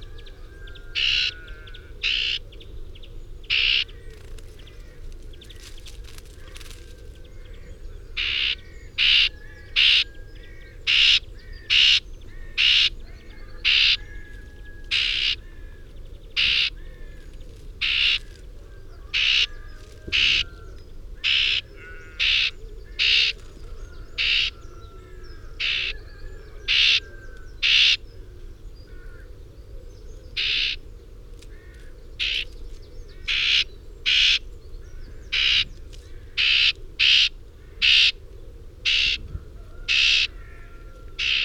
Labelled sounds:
Common Whitethroat (Curruca communis)
- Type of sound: call